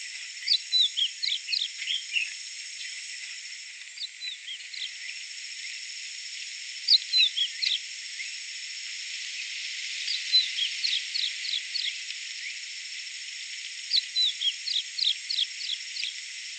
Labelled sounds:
Short-winged Cisticola (Cisticola brachypterus)
- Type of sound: song
- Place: Nairobi National Park (near Nairobi), Nairobi, Kenya
- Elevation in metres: 1600
- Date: 2022-04-23 14:30